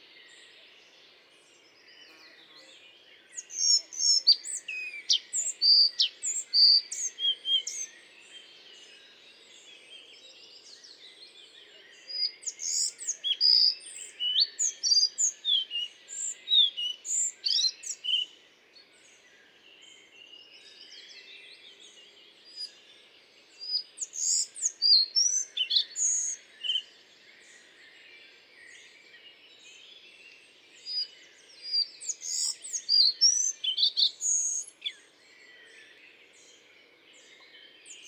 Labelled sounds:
Collared Flycatcher (Ficedula albicollis)
- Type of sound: song